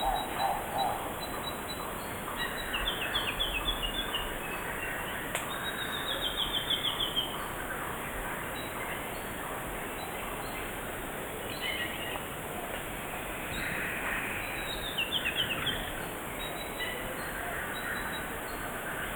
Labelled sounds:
Sharpe's Akalat (Sheppardia sharpei)
- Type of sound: song
- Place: Suni camp surroundings, daily trips, Chita Forest, southern Udzungwa Scarp, Tanzania
- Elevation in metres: 1529
- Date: 2019-07-13 08:06